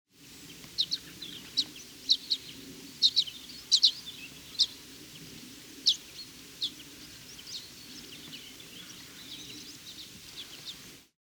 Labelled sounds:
Lesser Redpoll (Acanthis cabaret)
- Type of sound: flight call
- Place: Kalmthout, Antwerpen, Vlaanderen, Belgium
- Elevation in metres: 20
- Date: 2020-10-23 09:45